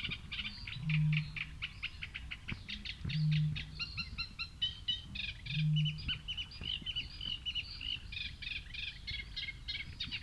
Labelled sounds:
Eurasian Bittern (Botaurus stellaris)
- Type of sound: song